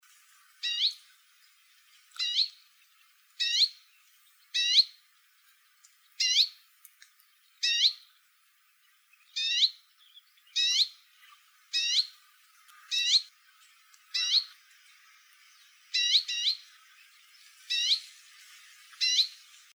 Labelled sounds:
Common Rosefinch (Carpodacus erythrinus)
- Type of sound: call
- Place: West-Skylge, Terschelling, Friesland, Netherlands
- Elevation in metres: 0
- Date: 2019-08-24 10:00
- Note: Heavy filter and high pass filter